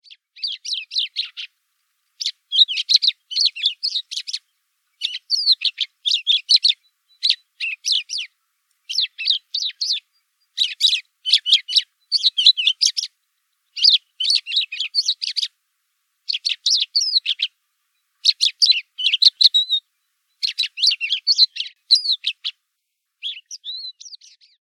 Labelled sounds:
Melodious Lark (Mirafra cheniana)
- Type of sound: song
- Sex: male
- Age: adult
- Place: Emthanjeni Local Municipality, Bo-Karoo, Northern Cape, South Africa
- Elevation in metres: 1300
- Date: 2020-10-16 06:00
- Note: Singing while circling in the air